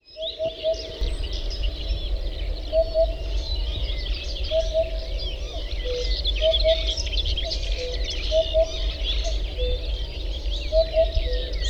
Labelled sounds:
Eurasian Hoopoe (Upupa epops)
- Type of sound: song
- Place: Mörbylånga Municipality, Kalmar län, Sweden
- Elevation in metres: 0
- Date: 2022-05-16 05:00
- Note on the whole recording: Undisclosed locality. The coordinates does not reflect the exact position